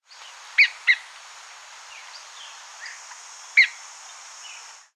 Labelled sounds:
Maranon Crescentchest (Melanopareia maranonica)
- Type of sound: call
- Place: Jaén area, Cajamarca, Peru
- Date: 2007-12-26 14:30
- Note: ID certainty 100%. (Archiv. tape 522 side A track 62 seq. A)